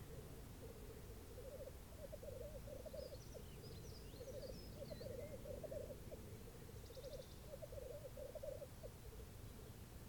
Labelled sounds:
Black Grouse (Lyrurus tetrix)
- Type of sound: song